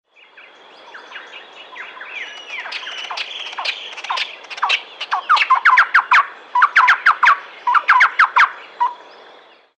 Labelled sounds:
Thrush-like Wren (Campylorhynchus turdinus)
- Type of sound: song
- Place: PN Pilcomayo-Laguna Blanca, Formosa, Argentina